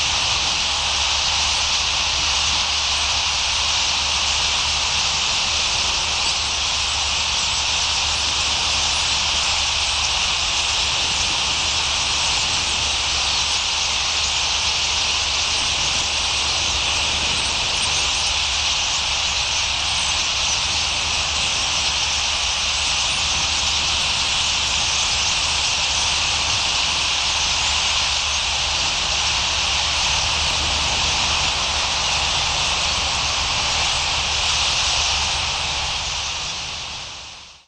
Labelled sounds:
Common Starling (Sturnus vulgaris)
- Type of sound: call